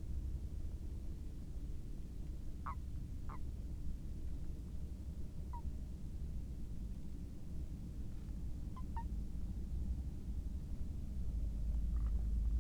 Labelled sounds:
Common Toad (Bufo bufo)
- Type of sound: advertisement call